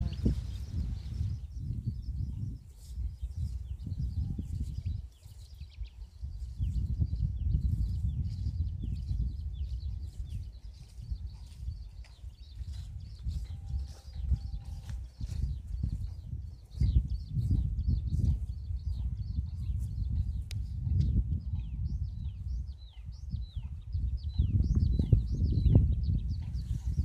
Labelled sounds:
Oriental Skylark (Alauda gulgula)
- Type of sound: call
- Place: Near Deepor Beel, Guwahati, Kamrup, Assam, India
- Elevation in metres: 50
- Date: 2020-02-01 08:30